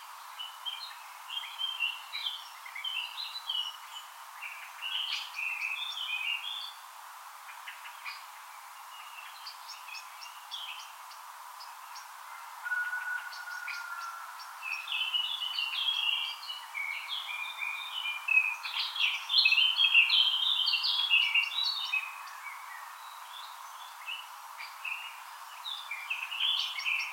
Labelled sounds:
Eurasian Blackcap (Sylvia atricapilla)
- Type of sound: song